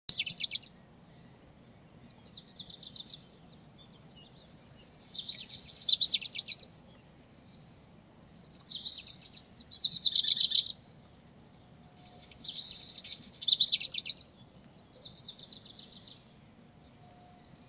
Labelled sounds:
Black Redstart (Phoenicurus ochruros)
- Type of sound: song
- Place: Friedersdorf (LDS), Bahnhofstr. (near Heidesee), Brandenburg, Germany
- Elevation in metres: 40
- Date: 2018-06-12 03:58